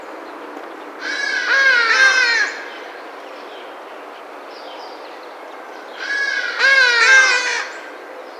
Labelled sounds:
Hadada Ibis (Bostrychia hagedash)
- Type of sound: call
- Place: National Museums of Kenya, Nairobi, Kenya
- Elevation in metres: 1700
- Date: 2022-04-10 07:30
- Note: probably 3 birds calling in a synchronised manner